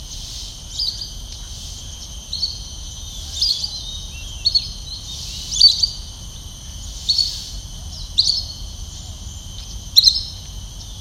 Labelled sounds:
Lesser Whistling Duck (Dendrocygna javanica)
- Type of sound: call
- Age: adult
- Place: Singapore Botanic Gardens, Singapore
- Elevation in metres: 20
- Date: 2022-06-21 08:00